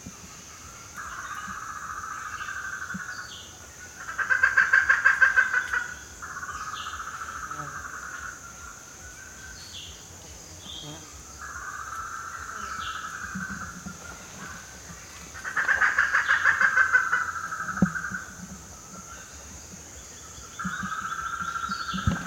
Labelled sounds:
Germain's Peacock-Pheasant (Polyplectron germaini)
- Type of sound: song
- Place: Cat Tien National Park - Trail to Crocodile Lake, Vietnam
- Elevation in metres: 160
- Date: 2024-03-16 09:00
- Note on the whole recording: Playback is in the background, foreground is the responding peacock-pheasant